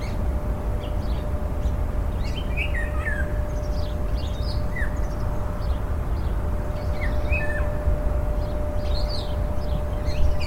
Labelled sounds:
Eurasian Golden Oriole (Oriolus oriolus)
- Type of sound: song